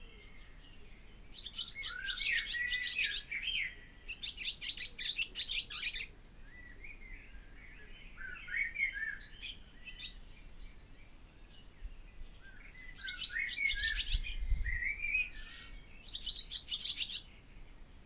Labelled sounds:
Barn Swallow (Hirundo rustica)
- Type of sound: song
- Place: Ryedale District (near Helperthorpe), North Yorkshire, England, United Kingdom
- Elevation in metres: 80
- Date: 2017-06-16 03:40
- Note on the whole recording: Swallow song ... not filtered ... Olympus LS 14 integral mics ... background noise ... time edited from longer recording